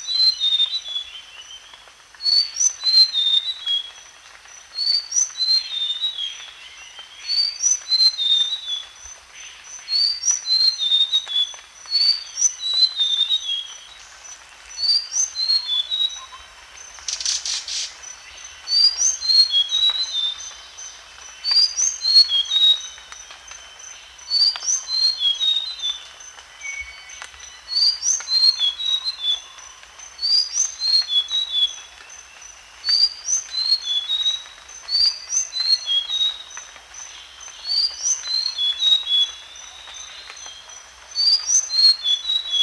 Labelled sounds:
Grey-chested Jungle Flycatcher (Cyornis umbratilis)
- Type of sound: song